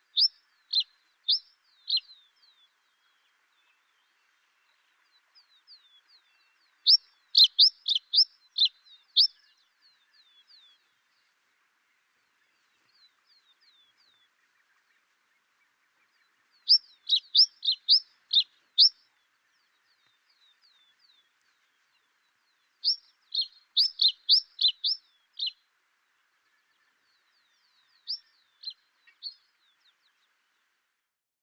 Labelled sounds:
Patagonian Sierra Finch (Phrygilus patagonicus)
- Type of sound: song